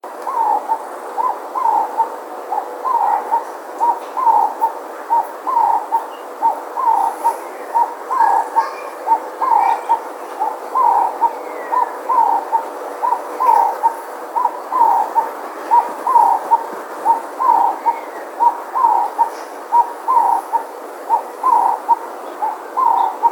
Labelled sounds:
Ring-necked Dove (Streptopelia capicola)
- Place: Rhodes Memorial, City of Cape Town (near Cape Town), City of Cape Town Metropolitan Municipality, Western Cape, South Africa
- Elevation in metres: 160
- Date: 2023-12-17 10:30